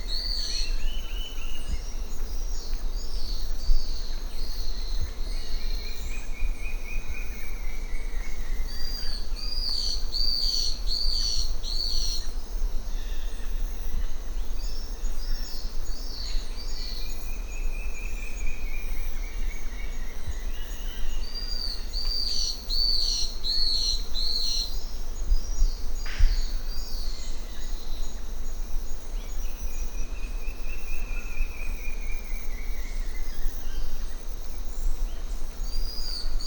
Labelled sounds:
Scaled Antbird (Drymophila squamata)
- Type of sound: song